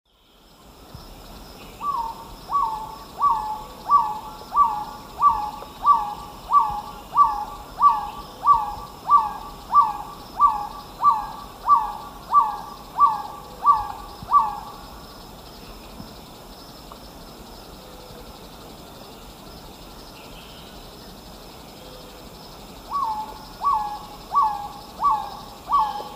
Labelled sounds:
Black-tailed Trogon (Trogon melanurus)
- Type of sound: song
- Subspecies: eumorphus
- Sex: male
- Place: Orellana: 'Maxus' road km 37 (27 km SSE Pompeya), Ecuador
- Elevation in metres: 275